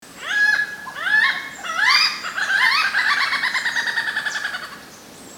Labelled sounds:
Malabar Grey Hornbill (Ocyceros griseus)
- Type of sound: call
- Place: Khandas, Raigad, Maharashtra, India
- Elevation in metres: 150
- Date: 2013-01-27 09:20